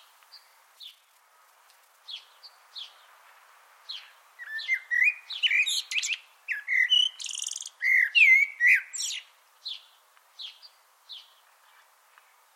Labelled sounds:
Common Blackbird (Turdus merula)
- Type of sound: song